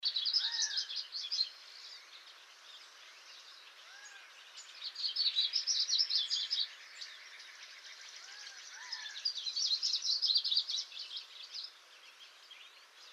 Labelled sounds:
Audubon's Warbler (Setophaga auduboni)
- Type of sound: call, song
- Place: Portal, Arizona, United States
- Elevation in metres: 1400
- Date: 2015-04-23 07:50
- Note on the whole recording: song of a migrant foraging low to medium in an Arizona cypress; over-recorded a few times (something I did not thing I was likely to do with an Audubon's Warbler!); 2nd of two recordings; odd songs, I am guessing subsong=learning by a one-year-old bird